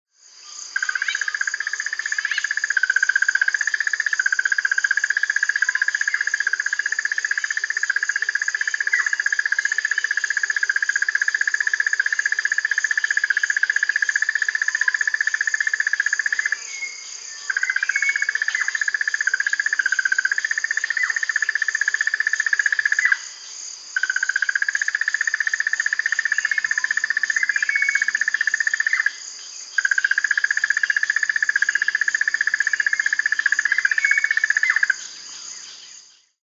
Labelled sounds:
Crested Barbet (Trachyphonus vaillantii)
- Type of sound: song
- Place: Shakawe River Lodge area, Botswana
- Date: 2016-11-20 18:00